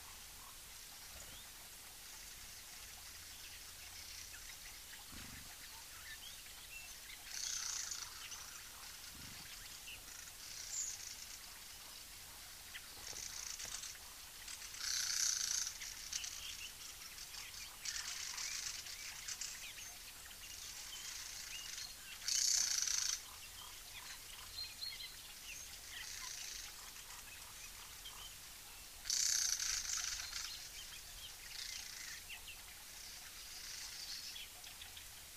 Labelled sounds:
Mistle Thrush (Turdus viscivorus)